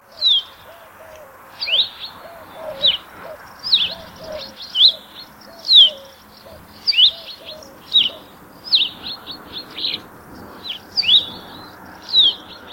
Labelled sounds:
Long-billed Pipit (Anthus similis)
- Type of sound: song
- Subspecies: captus
- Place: Near Hula Valley Nature Preserve, HaZafon, Israel
- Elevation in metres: 1100
- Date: 2009-02-26 07:00